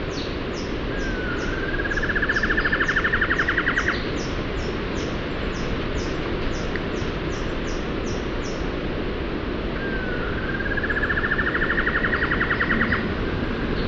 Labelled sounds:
Common Paradise Kingfisher (Tanysiptera galatea)
- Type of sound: song
- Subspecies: boanensis
- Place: Huamual Belakang, Kabupaten Seram Bagian Barat, Maluku, Indonesia
- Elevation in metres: 50
- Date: 2017-08-25 13:30